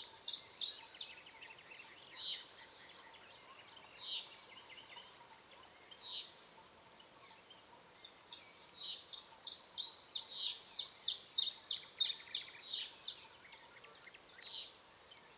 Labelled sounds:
Common Chiffchaff (Phylloscopus collybita)
- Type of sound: song